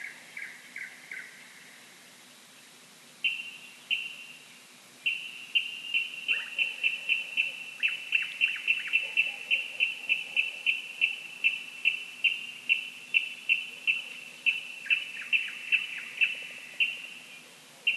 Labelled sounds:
Water Rail (Rallus aquaticus)
- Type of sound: song